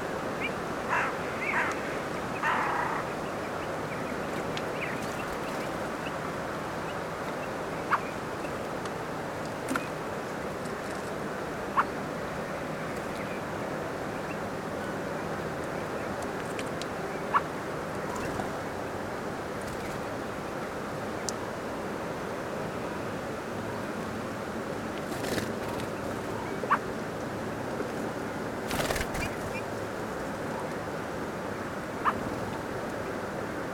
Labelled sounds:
Fieldfare (Turdus pilaris)
- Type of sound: call